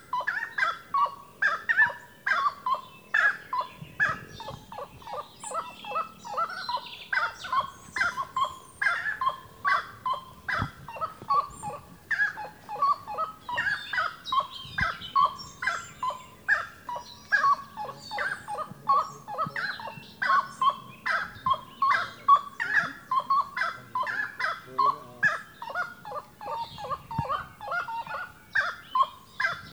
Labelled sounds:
Grey-cowled Wood Rail (Aramides cajaneus)
- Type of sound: call